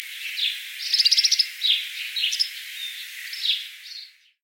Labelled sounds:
European Serin (Serinus serinus)
- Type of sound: flight call
- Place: Bern BE, Switzerland
- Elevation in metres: 550
- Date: 2014-04-10 11:00